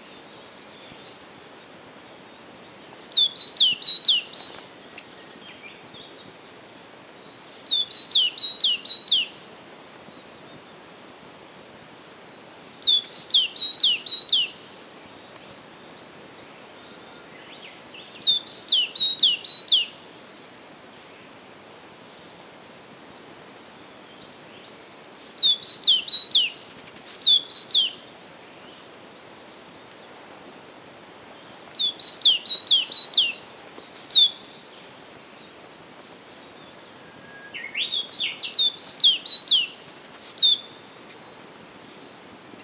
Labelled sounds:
Elegant Tit (Pardaliparus elegans)